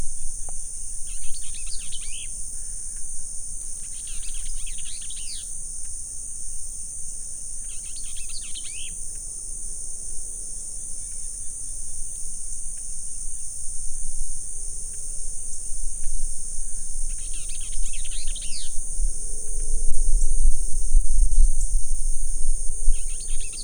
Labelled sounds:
Bell's Vireo (Vireo bellii)
- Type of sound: call, song, , scold series
- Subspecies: bellii
- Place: 4 (near Mansfield), Red River Parish, Louisiana, United States
- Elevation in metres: 40
- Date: 2013-08-24 08:07